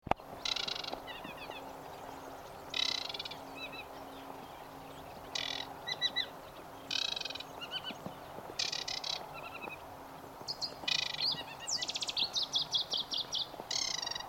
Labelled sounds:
Aquatic Warbler (Acrocephalus paludicola)
- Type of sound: song
- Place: Marjal dels Moros (Sagunt), Valencia, Comunidad Valenciana, Spain
- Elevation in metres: 0
- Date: 2021-04-10 10:56
- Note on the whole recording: Cantando desde la vegetación del margen de una acequia